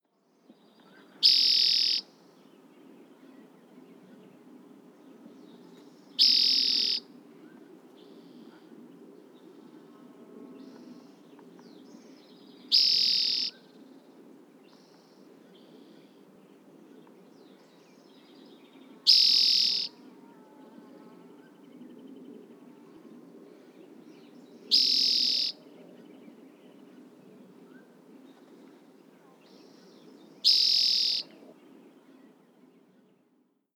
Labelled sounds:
Spotted Towhee (Pipilo maculatus)
- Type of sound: alarm call, song
- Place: Atascadero, California, Cerro Alto Campground, United States
- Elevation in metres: 340
- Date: 2016-04-11 10:54
- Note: Low in shrubs, chapparal habitat, 8 feet from trail